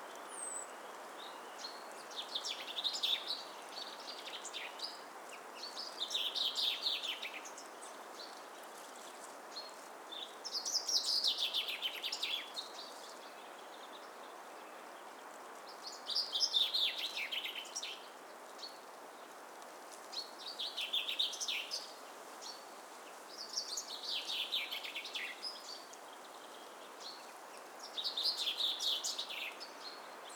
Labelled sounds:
Common Chaffinch (Fringilla coelebs)
- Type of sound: song